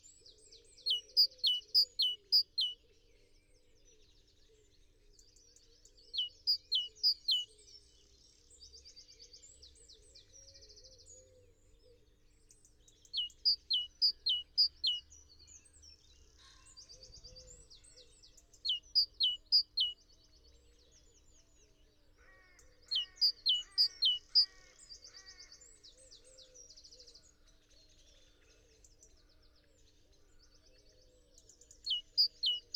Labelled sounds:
Great Tit (Parus major)
- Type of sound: song
- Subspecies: newtoni
- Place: Ryedale District (near Helperthorpe), North Yorkshire, England, United Kingdom
- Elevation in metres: 80
- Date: 2018-03-24 04:41